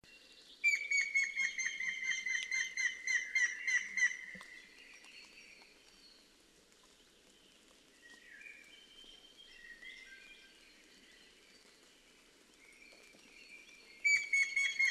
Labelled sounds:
Grey-headed Woodpecker (Picus canus)
- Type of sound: song
- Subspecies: canus
- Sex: male
- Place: Gmina Białowieża (near Białowieża), Hajnówka County, Podlaskie Voivodeship, Poland
- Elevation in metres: 150
- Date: 2016-04-25 11:00